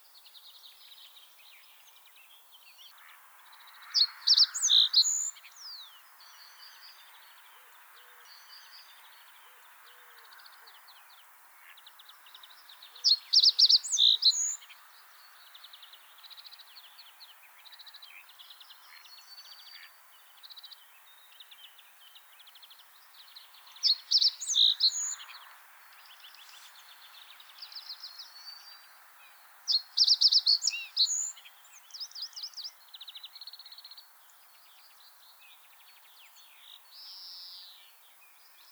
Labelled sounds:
Common Reed Bunting (Emberiza schoeniclus)
- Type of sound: song